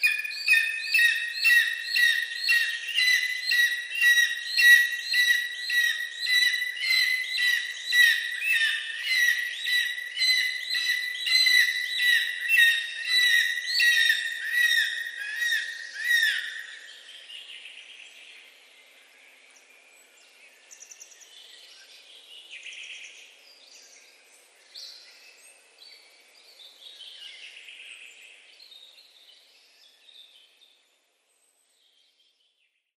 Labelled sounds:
Lesser Spotted Eagle (Clanga pomarina)
- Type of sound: call